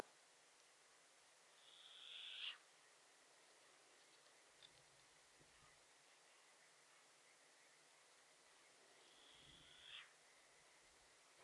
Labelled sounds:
Short-eared Owl (Asio flammeus)
- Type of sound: flight call
- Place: Lawki Swamp, Biebrza NP, Gm. Trzcianne, moniecki, podlaskie, Poland
- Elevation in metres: 100
- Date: 2020-05-19 22:30
- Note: SM4, 2x